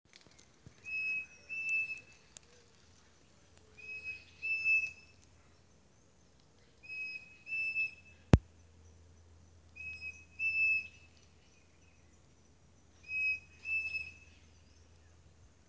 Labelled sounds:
Pavonine Cuckoo (Dromococcyx pavoninus)
- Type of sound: song
- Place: Vera Cruz do Oeste, Paraná, Brazil
- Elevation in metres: 600
- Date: 2019-10-16 13:30